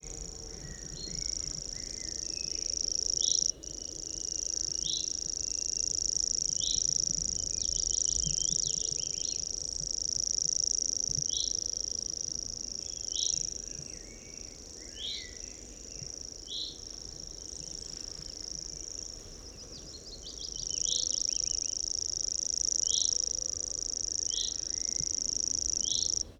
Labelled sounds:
Common Grasshopper Warbler (Locustella naevia)
- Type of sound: song
- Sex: male
- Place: Ardragh, Cavan, County Cavan, Ireland
- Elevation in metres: 110
- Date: 2023-04-26 18:30